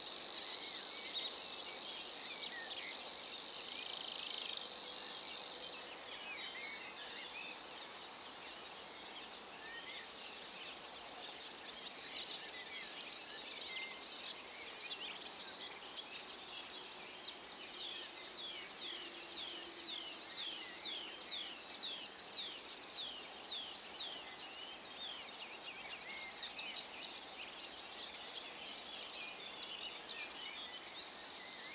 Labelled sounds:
Savi's Warbler (Locustella luscinioides)